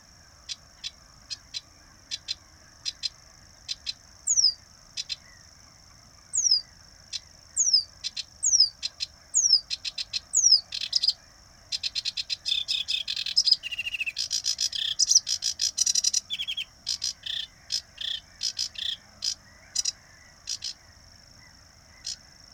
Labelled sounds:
Sedge Warbler (Acrocephalus schoenobaenus)
- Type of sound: song